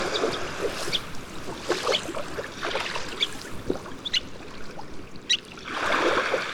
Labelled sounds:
Sanderling (Calidris alba)